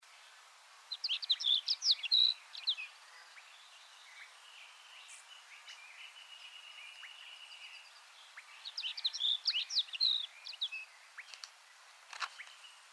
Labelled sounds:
Bell's Sparrow (Artemisiospiza belli)
- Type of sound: song
- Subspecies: belli
- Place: Mill Creek valley, San Bernardino, California, United States
- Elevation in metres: 1100
- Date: 1994-05-20